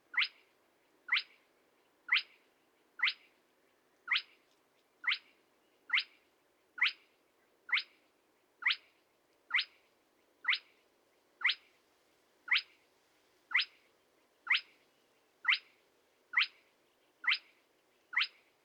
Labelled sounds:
Spotted Crake (Porzana porzana)
- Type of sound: song